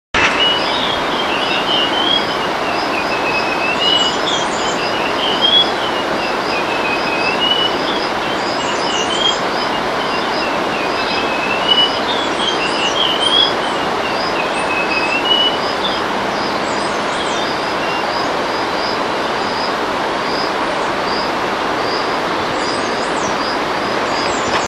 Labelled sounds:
Russet-crowned Warbler (Myiothlypis coronata)
- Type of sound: song
- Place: Baños de Agua Santa, Cantón Baños, Tungurahua, Ecuador
- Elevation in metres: 2401
- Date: 2016-04-25 7:13
- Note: quick chirps, small finch maybe hooded mountain tanager 4/25.7:13am.lowpoint